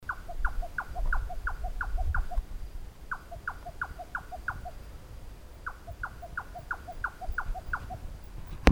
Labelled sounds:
Jungle Nightjar (Caprimulgus indicus)
- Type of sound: song
- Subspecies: indicus
- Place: Mount Abu Hills, Sirohi, Rajasthan, India
- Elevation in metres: 1100
- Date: 2019-03-03 03:30